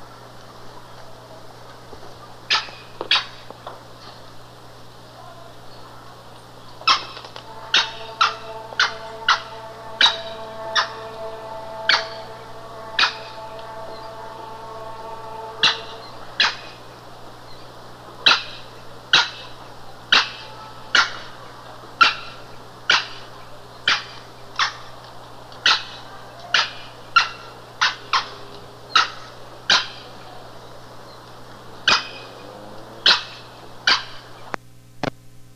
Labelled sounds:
Jamaican Woodpecker (Melanerpes radiolatus)
- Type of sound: alarm call